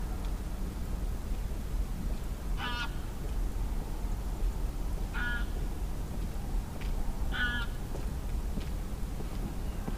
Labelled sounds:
Greylag Goose (Anser anser)
- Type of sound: flight call
- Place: Nieuwvliet, Sluis, Zeeland, Netherlands
- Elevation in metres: 0
- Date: 2021-10-27 10:53